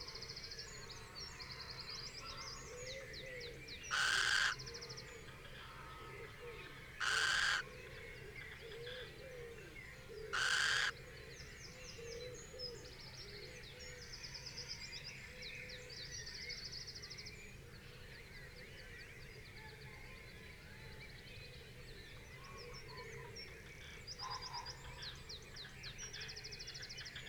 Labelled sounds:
Little Owl (Athene noctua)
- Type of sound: call